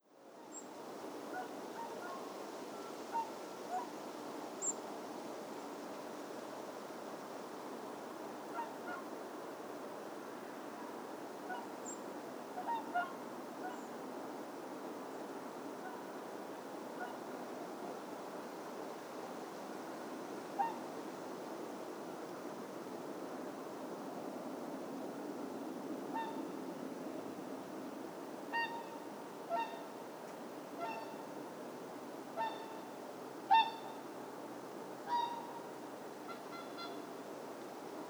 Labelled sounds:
Whooper Swan (Cygnus cygnus)
- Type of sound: nocturnal flight call
- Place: Tartu, Tartu City, Tartu maakond, Estonia
- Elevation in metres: 70
- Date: 2020-09-27 23:30